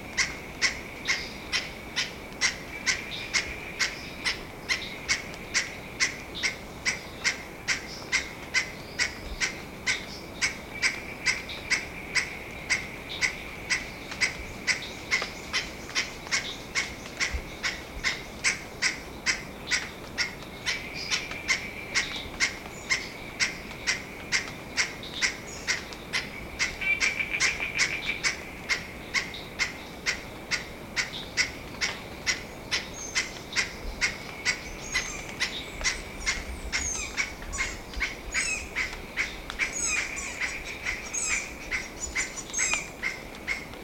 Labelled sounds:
White-throated Toucanet (Aulacorhynchus albivitta)
- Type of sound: song